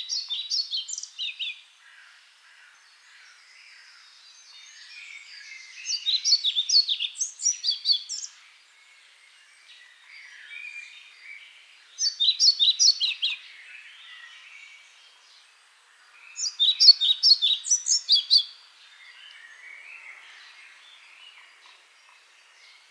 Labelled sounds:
European Pied Flycatcher (Ficedula hypoleuca)
- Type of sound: song